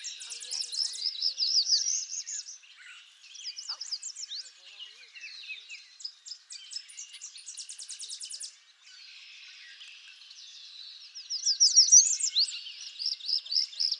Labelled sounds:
Northern Parula (Setophaga americana)
- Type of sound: song